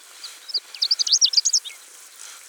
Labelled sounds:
Chestnut-eared Bunting (Emberiza fucata)
- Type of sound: song
- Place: Torma Lake, Buryatia, Russian Federation
- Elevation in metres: 550
- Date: 2019-06-24 10:30